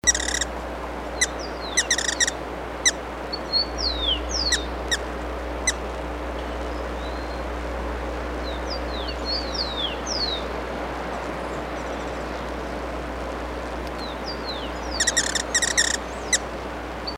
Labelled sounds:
Fiery-throated Hummingbird (Panterpe insignis)
- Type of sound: call
- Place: Cerro de la Muerte summit, San José, Costa Rica
- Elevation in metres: 3000
- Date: 2019-07-23 12:30